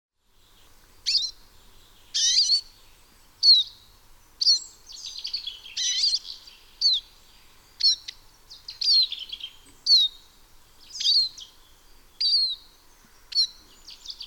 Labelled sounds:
Eurasian Siskin (Spinus spinus)
- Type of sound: call, song
- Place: Wanne, Liége, Belgium
- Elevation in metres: 460
- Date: 2021-02-19 08:45
- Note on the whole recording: Slow song type or alternative calling